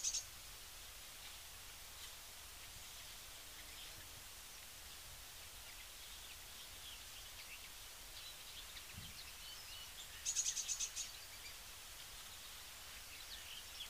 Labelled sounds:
Eurasian Blue Tit (Cyanistes caeruleus)